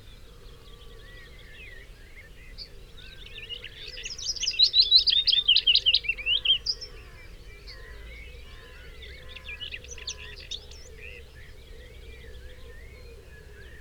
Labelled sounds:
Willow Warbler (Phylloscopus trochilus)
- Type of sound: song